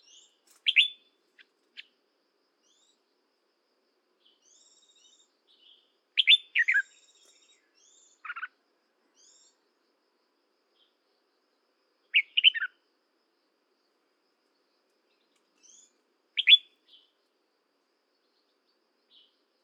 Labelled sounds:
Red-whiskered Bulbul (Pycnonotus jocosus)
- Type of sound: song